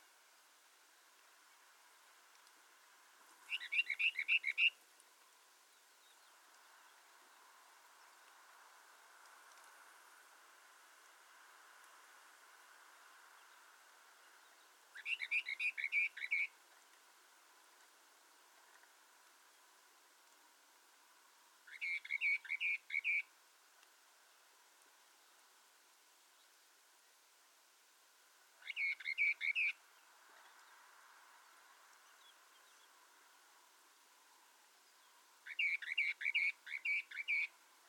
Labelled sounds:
Western Orphean Warbler (Curruca hortensis)
- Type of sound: song